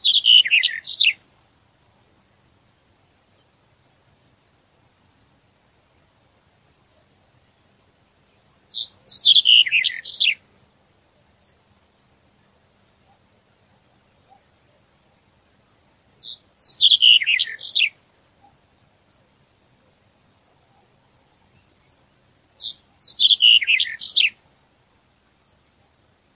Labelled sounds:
Black-headed Bunting (Emberiza melanocephala)
- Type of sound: song